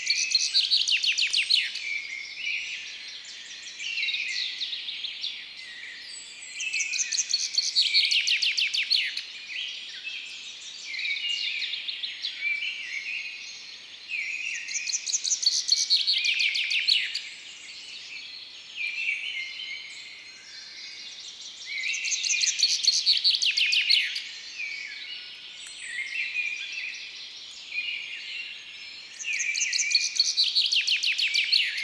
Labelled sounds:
Common Chaffinch (Fringilla coelebs)
- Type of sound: song